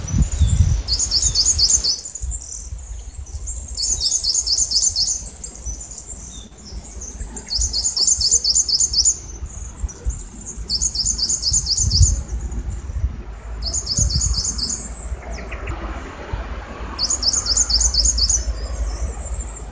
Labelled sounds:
Coal Tit (Periparus ater)
- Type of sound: song
- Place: Vila Pouca de Aguiar, Vila Real, Portugal
- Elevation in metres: 650
- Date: 2016-04-30 12:00